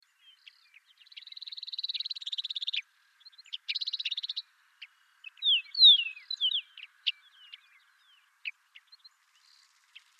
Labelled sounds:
Western Meadowlark (Sturnella neglecta)
- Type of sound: call, song
- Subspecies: neglecta
- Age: adult
- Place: State Line Road, Hidalgo County, New Mexico, United States
- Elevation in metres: 1200
- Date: 2020-03-20 07:22
- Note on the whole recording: both meadowlarks present (resident Eastern, wintering/migrant Western); mostly Western, including most rattles, two birds giving seeming song-rattle duets at times; a couple of songs over-recorded